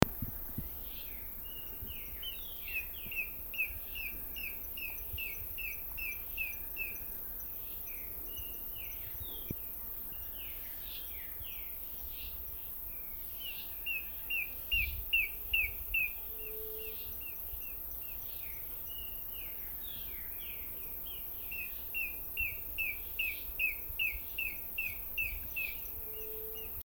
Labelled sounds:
Narrow-billed Antwren (Formicivora iheringi)
- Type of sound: song
- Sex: female, male
- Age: adult
- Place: Mata do Lobo, Brazil
- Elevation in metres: 850
- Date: 2022-02-26 16:30